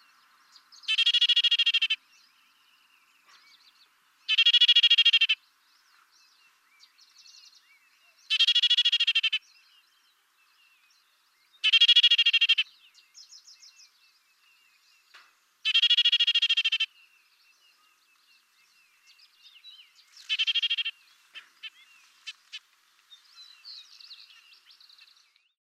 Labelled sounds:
Chinese White-browed Rosefinch (Carpodacus dubius)
- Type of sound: call